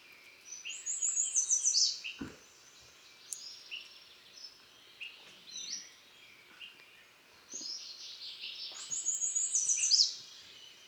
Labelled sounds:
American Yellow Warbler (Setophaga aestiva)
- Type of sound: song
- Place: John Prince Research Forest, Canada
- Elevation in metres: 750
- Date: 2022-06-09 05:30